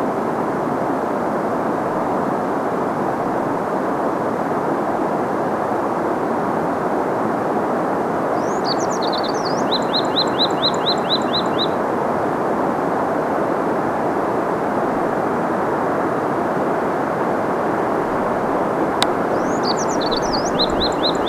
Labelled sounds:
Olive-backed Pipit (Anthus hodgsoni)
- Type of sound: song